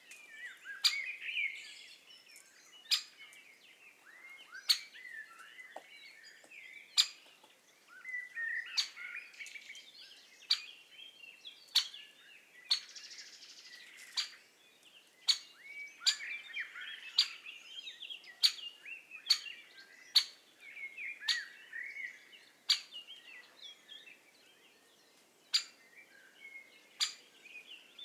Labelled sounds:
Great Spotted Woodpecker (Dendrocopos major)
- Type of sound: call